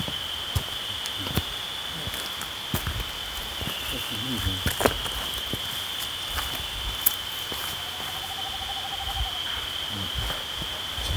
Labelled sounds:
Santa Marta Screech Owl (Megascops gilesi)
- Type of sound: song
- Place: Reserva Natural de las Aves El Dorado, Santa Marta, Magdalena, Colombia
- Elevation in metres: 1900
- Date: 2016-10-27 21:54